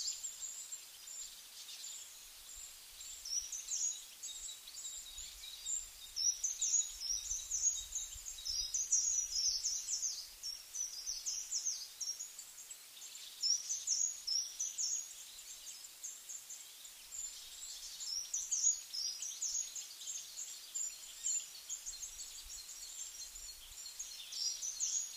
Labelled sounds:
Short-toed Treecreeper (Certhia brachydactyla)